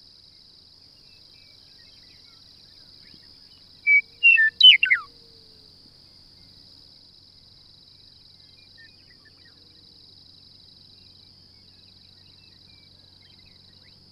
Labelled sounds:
Western Meadowlark (Sturnella neglecta)